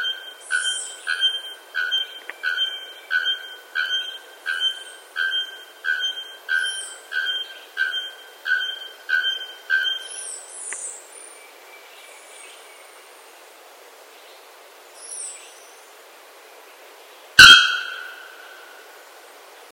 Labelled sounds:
Bare-throated Bellbird (Procnias nudicollis)
- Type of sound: song